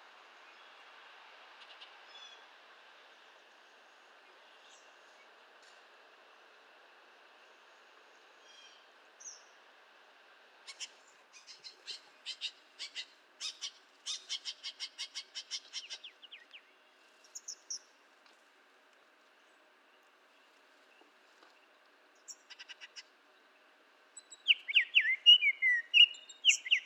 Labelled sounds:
Baltimore Oriole (Icterus galbula)